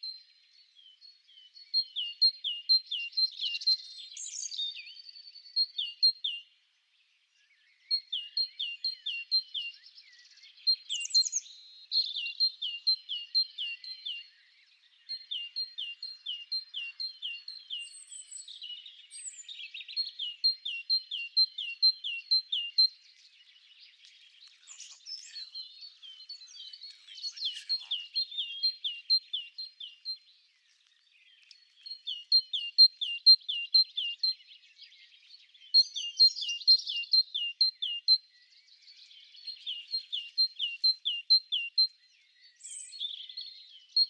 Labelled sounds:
Great Tit (Parus major)
- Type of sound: song